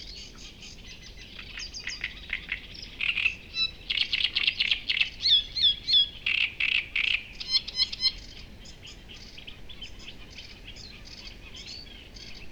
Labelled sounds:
Great Reed Warbler (Acrocephalus arundinaceus)
- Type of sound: song